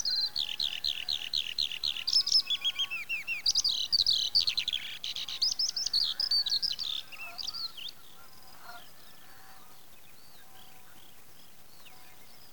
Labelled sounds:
Eurasian Skylark (Alauda arvensis)
- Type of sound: dawn song